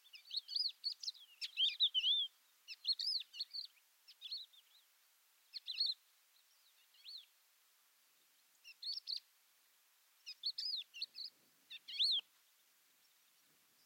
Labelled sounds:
Thekla's Lark (Galerida theklae)